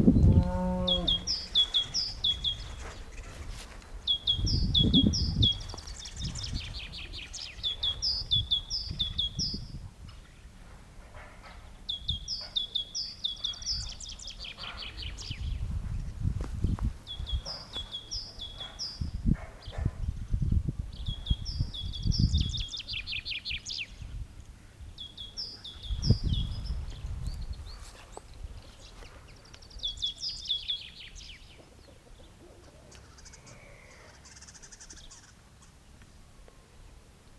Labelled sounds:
Great Tit (Parus major)
- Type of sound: song